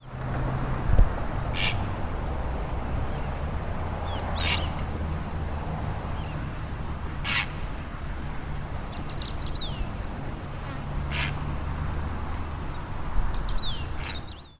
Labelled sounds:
Purple Heron (Ardea purpurea)
- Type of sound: alarm call, flight call
- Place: Hilf - water treatment plant, Oman
- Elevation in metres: 10
- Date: 2014-10-04 08:00
- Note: Juvenile flying over